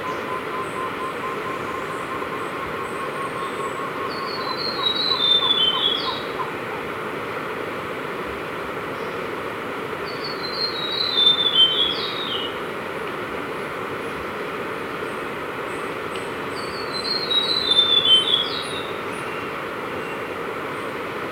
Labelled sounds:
Amazonian Grosbeak (Cyanoloxia rothschildii)
- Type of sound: song